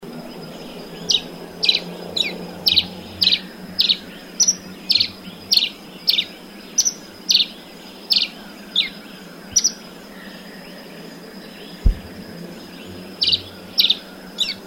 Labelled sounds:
Red Pileated Finch (Coryphospingus cucullatus)
- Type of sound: song
- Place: Garça, São Paulo, Brazil
- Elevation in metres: 650
- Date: 2010-10-31 06:00